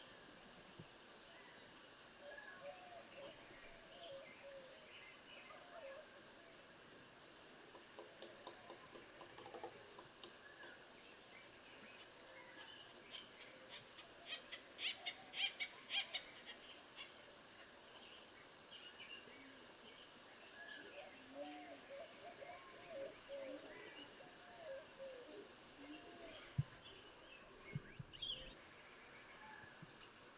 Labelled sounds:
Acorn Woodpecker (Melanerpes formicivorus)